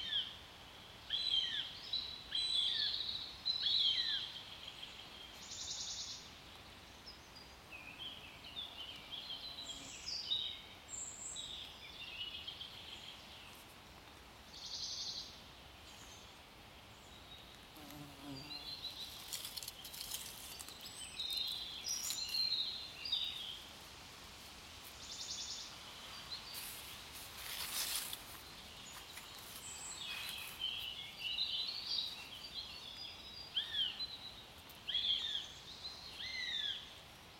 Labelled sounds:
Northern Goshawk (Accipiter gentilis)
- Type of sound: begging call